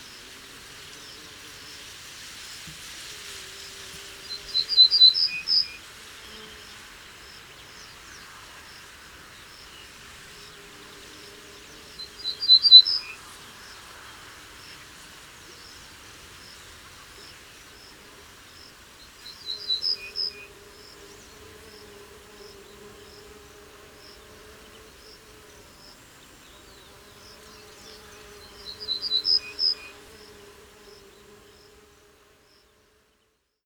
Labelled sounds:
Ortolan Bunting (Emberiza hortulana)
- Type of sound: song